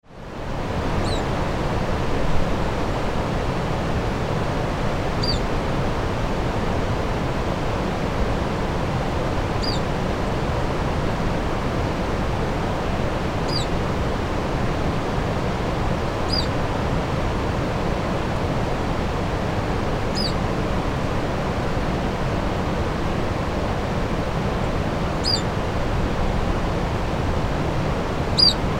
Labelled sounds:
Puna Thistletail (Asthenes helleri)
- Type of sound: call
- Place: Peru below Sina, Puno, Peru
- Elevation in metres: 3000
- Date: 2011-05-05 14:55